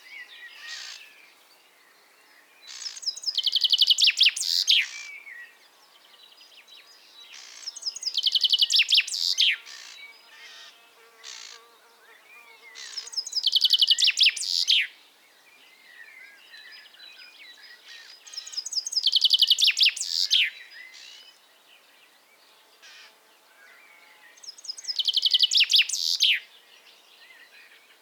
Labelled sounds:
Common Chaffinch (Fringilla coelebs)
- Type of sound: song